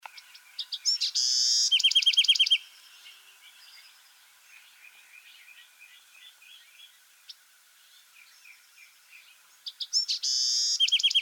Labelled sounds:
Bewick's Wren (Thryomanes bewickii)
- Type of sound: song
- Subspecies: charienturus
- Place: Point Loma, San Diego, California, United States
- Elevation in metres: 100
- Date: 1995-05-24
- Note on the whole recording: recorded in "early morning"